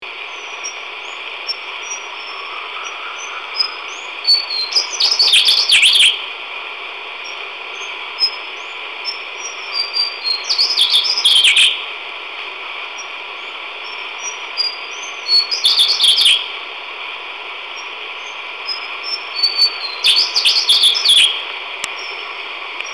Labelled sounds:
Slaty-bellied Tesia (Tesia olivea)
- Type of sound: song
- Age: adult
- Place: Nawngmun (near Kula Sat), Putao, Kachin, Myanmar
- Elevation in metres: 2300
- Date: 2009-03-21 07:00